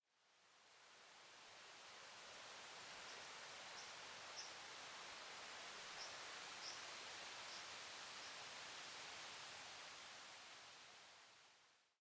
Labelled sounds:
White-throated Dipper (Cinclus cinclus)
- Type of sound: flight call
- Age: adult
- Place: Fara San Martino, Provincia di Chieti, Abruzzo, Italy
- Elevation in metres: 440
- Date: 2019-09-01 07:00
- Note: Flying and calling along Verde river